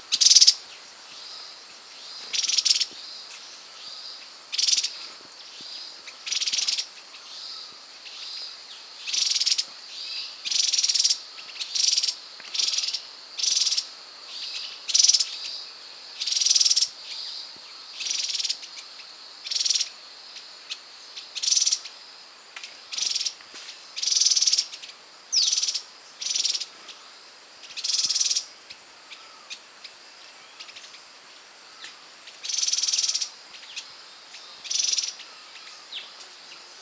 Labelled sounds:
Striated Yuhina (Staphida castaniceps)
- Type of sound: call
- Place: KM90 Blind Area, Mae Wong NP, Thailand
- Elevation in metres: 1300
- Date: 2014-03-06 15:15
- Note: Two birds along side of road in small tree, at 1250m